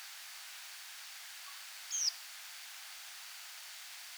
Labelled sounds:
Tree Pipit (Anthus trivialis)
- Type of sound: flight call, nocturnal flight call
- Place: Aljarafe (near Sanlúcar la Mayor), Sevilla, Andalucía, Spain
- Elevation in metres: 140
- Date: 2023-04-17 02:00